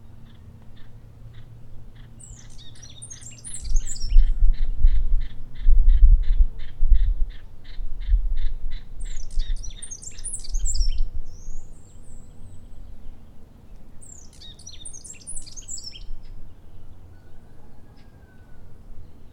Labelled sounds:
Rufous-browed Wren (Troglodytes rufociliatus)
- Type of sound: song